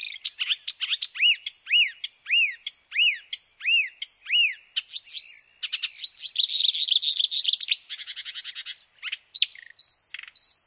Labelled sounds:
Marsh Warbler (Acrocephalus palustris)